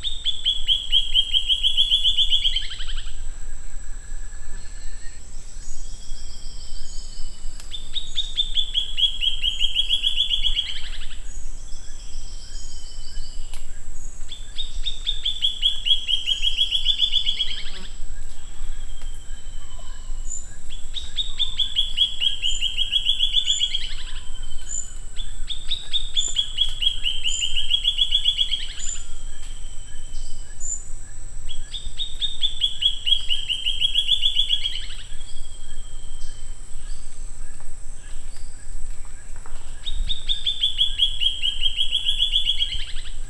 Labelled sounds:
Scaly-throated Leaftosser (Sclerurus guatemalensis)
- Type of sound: song